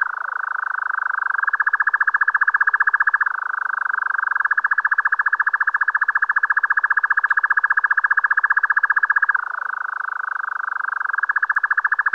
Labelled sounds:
Square-tailed Nightjar (Caprimulgus fossii)
- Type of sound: song